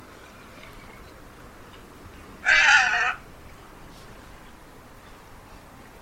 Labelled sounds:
Little Egret (Egretta garzetta)
- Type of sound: call
- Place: PN Ria Formosa--Quinta do Lago--Salinas, Portugal
- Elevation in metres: 0
- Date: 2023-08-30 09:56